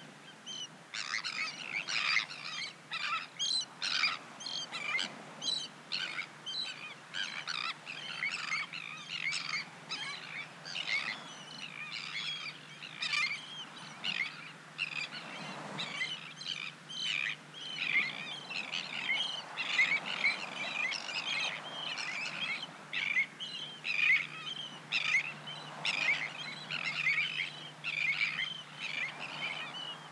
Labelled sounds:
Sandwich Tern (Thalasseus sandvicensis)
- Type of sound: flight call